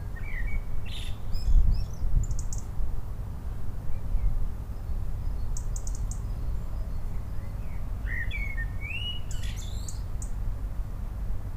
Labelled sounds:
Common Blackbird (Turdus merula)
- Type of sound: song